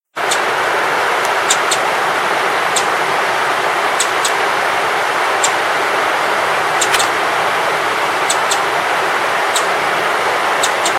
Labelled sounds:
Pacific Wren (Troglodytes pacificus)
- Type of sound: alarm call, call
- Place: Tonto Creek Fish Hatchery, Gila County, Arizona, United States
- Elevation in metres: 1900
- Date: 2014-11-22 14:00
- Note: Amplification, low and high-pass filters used in Audacity. Same individual as XC277509